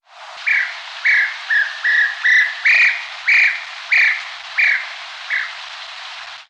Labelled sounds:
Tawny-breasted Tinamou (Nothocercus julius)
- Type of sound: song
- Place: Podocarpus Cajanuma, Loja, Ecuador
- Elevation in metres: 2500
- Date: 1993-12-26
- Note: ID certainty 100%. (Archiv. tape 23 side B track 53 seq. A)